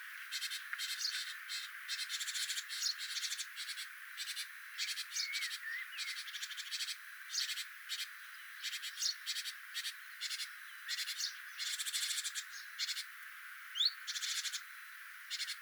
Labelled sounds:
Great Tit (Parus major)
- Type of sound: alarm call